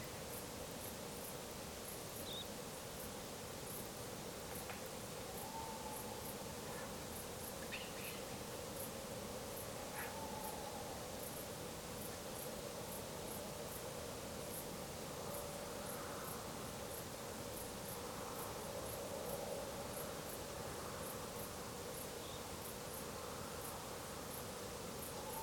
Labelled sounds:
Curlew Sandpiper (Calidris ferruginea)
- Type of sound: nocturnal flight call
- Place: Rochefort, Namur, Wallonie, Belgium
- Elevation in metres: 240
- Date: 2023-08-21 04:25